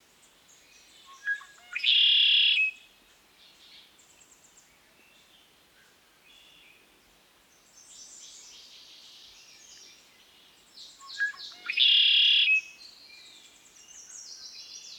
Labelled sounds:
Red-winged Blackbird (Agelaius phoeniceus)
- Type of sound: song
- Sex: male
- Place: Tyhee Lake Provincial Park, near Telkwa, British Columbia, Canada
- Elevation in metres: 500
- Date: 2003-07-19 06:00